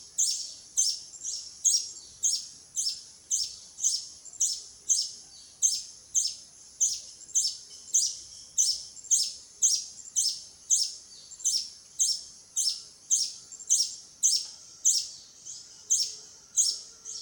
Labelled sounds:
Long-billed Hermit (Phaethornis longirostris)
- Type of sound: song